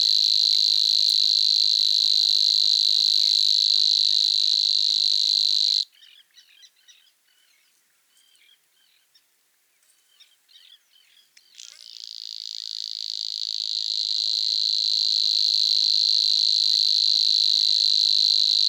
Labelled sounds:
Savi's Warbler (Locustella luscinioides)
- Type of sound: song